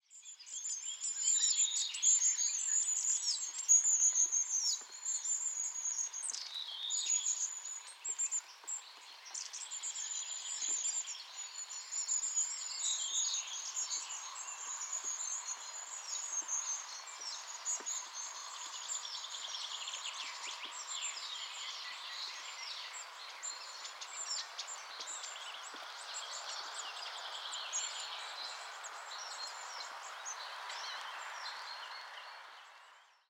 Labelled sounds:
Long-tailed Tit (Aegithalos caudatus)
- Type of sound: call, flight call
- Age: adult, juvenile
- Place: Sandemar, Sweden
- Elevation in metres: 10
- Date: 2022-06-04 07:30
- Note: Family party of adults/juveniles foraging